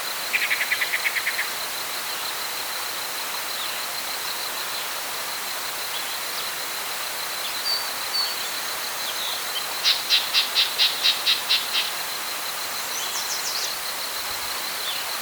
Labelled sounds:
Yellow-breasted Chat (Icteria virens)
- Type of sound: song